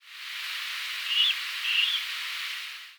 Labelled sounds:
Water Rail (Rallus aquaticus)
- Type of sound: nocturnal flight call
- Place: Nävekvarn, Nyköping Municipality, Södermanlands län, Sweden
- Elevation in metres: 40
- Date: 2024-03-15 03:10